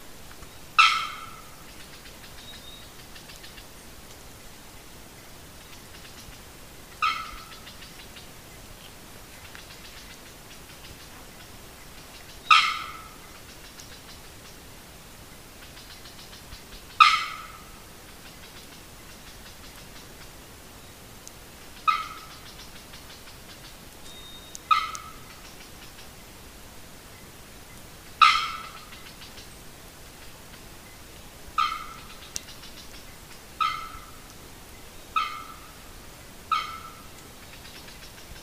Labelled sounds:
Bearded Bellbird (Procnias averano)
- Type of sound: song
- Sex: male
- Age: adult
- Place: Barbalha, Ceará, Brazil
- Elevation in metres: 950
- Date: 2022-03-14 13:30